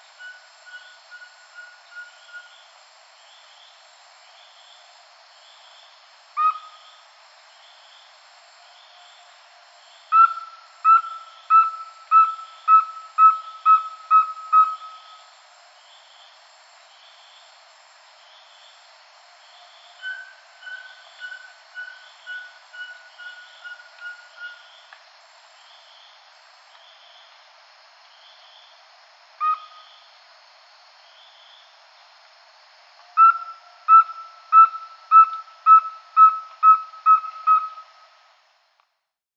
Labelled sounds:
Rusty-belted Tapaculo (Liosceles thoracicus)
- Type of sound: song